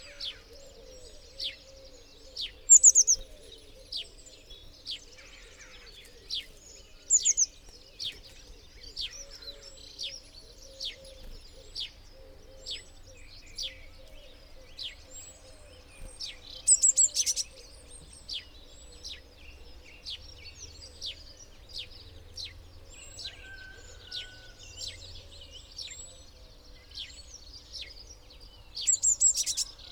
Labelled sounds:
Eurasian Blue Tit (Cyanistes caeruleus)
- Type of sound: call
- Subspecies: obscurus
- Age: adult
- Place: Ryedale District, (near Helperthorpe), North Yorkshire, England, United Kingdom
- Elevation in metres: 80
- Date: 2021-02-21 07:24
- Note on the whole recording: Blue tit call ... dpa 4060s clipped to twigs to Zoom H5 ... taken from extended recording ... background noise